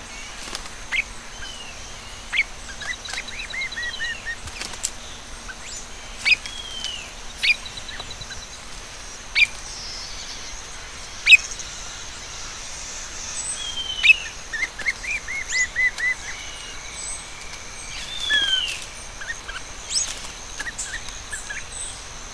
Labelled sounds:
White-shouldered Fire-eye (Pyriglena leucoptera)
- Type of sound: song